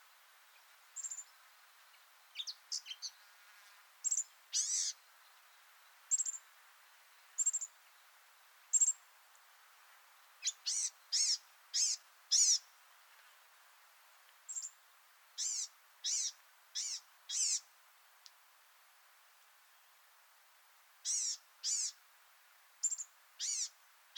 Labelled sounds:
Blue-grey Gnatcatcher (Polioptila caerulea)
- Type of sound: song